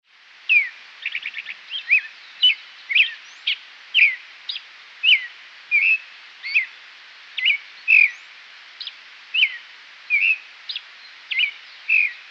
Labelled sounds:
Creamy-bellied Thrush (Turdus amaurochalinus)
- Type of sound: song
- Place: PN Pre-Delta, La Jaula, Entre Rios, Argentina
- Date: 2006-04-11